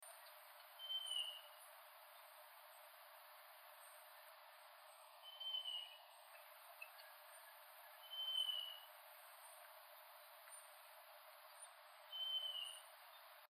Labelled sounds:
Collared Gnatwren (Microbates collaris)
- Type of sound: song
- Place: Reserva Natural La Isla Escondida, Colombia
- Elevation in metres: 850
- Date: 2017-06-17 09:00
- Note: En bosque tropical húmedo primario cercano a rio Guamuez, sendero a reserva. Posibilidades: Microbates collaris? Gymnopithys leucaspis?? Myiarchus tuberculifer?